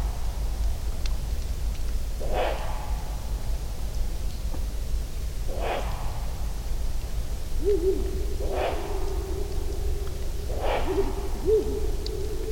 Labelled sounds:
Ural Owl (Strix uralensis)
- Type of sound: song